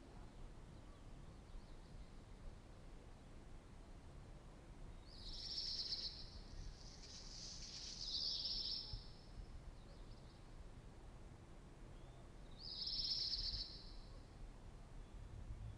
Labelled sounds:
Black Redstart (Phoenicurus ochruros)
- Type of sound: song